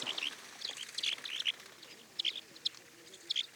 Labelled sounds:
Alpine Accentor (Prunella collaris)
- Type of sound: call, flight call
- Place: Arrondissement de Carpentras (near Bédoin), Vaucluse, Provence-Alpes-Côte d'Azur, France
- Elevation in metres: 1800
- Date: 2021-11-20 09:00